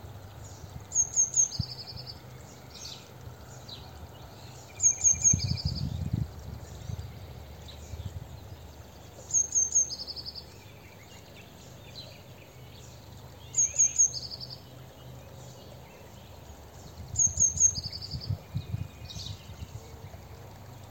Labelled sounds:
Eurasian Blue Tit (Cyanistes caeruleus)
- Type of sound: song